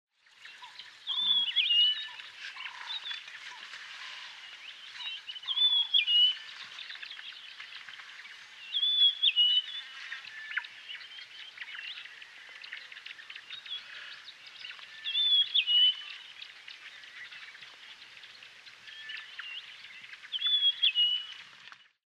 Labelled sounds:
Rufous-naped Lark (Mirafra africana)
- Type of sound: song
- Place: Mahango Game reserve, Namibia
- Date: 2016-11-19 9:00